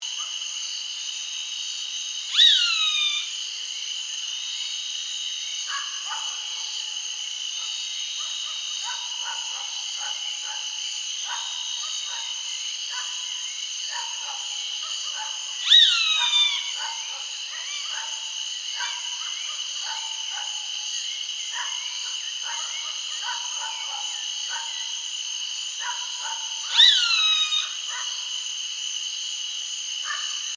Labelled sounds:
Roadside Hawk (Rupornis magnirostris)
- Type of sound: call
- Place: Reserva Ecológica de Guapi Açu (REGUA), RJ, Brazil
- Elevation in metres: 30
- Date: 2017-08-29 17:30
- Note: Calling from small patch of mature forest on edge of agricultural field, about 60ft away